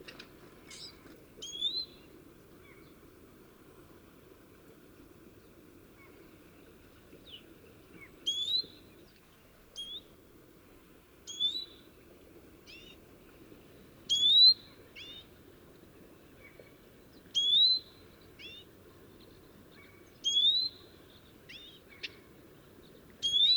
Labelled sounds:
Eurasian Siskin (Spinus spinus)